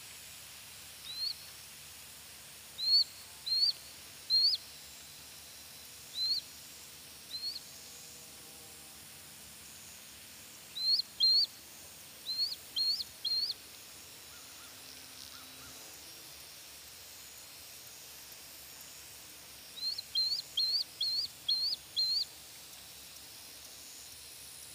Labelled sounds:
Swallow-tailed Kite (Elanoides forficatus)
- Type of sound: flight call